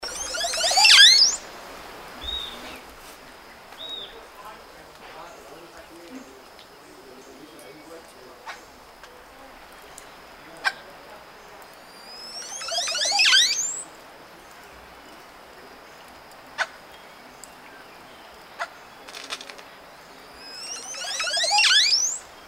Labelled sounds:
Montezuma Oropendola (Psarocolius montezuma)
- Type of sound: song
- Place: Finca Oro, Orosi, Costa Rica
- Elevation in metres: 1300
- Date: 2012-06-08
- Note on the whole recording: such an amazing song